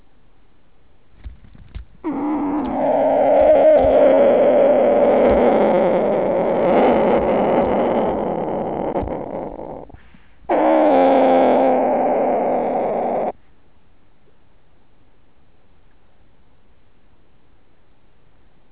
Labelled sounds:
Magenta Petrel (Pterodroma magentae)
- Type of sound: call
- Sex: female
- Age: adult
- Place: Upper Tuku Valley, Chatham Island, Chatham Islands, New Zealand
- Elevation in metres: 200
- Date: 2019-11-02 22:00
- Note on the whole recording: Unpaired female calling in burrow